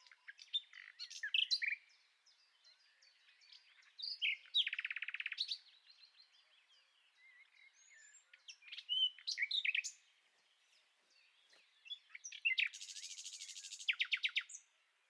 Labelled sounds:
Common Nightingale (Luscinia megarhynchos)
- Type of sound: song